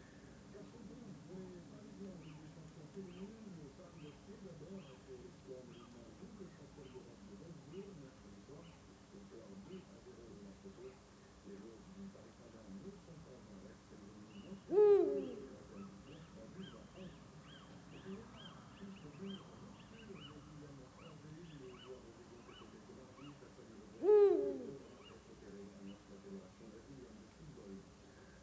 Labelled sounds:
Eurasian Eagle-Owl (Bubo bubo)
- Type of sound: song